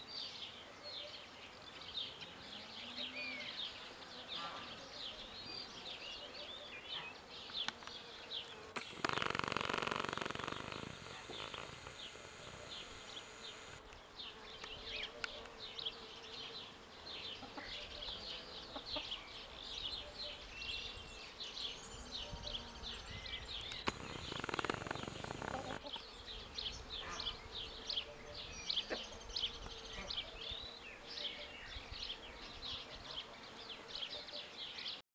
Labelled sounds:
House Sparrow (Passer domesticus)
- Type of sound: song